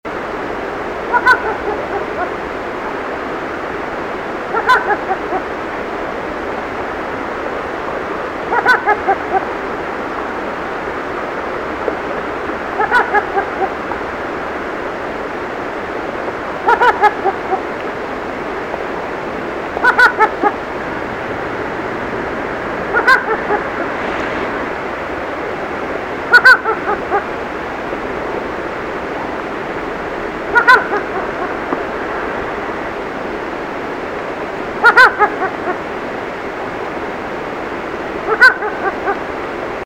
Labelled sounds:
Eurasian Eagle-Owl (Bubo bubo)
- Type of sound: alarm call
- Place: Tresminas, Vila Pouca de Aguiar, Vila Real, Portugal
- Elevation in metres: 600
- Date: 2015-12-14 17:30